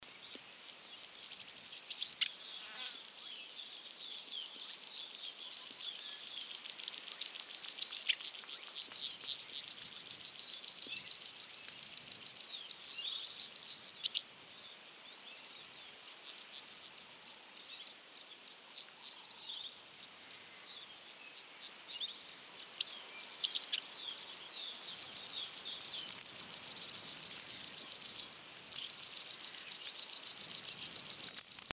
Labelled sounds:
Fiscal Flycatcher (Melaenornis silens)
- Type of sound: song
- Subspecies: silens
- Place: Kwaa ttu camp, Swartland Local Municipality, West Coast DC, Western Cape, South Africa
- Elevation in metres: 80
- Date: 2019-10-20 12:00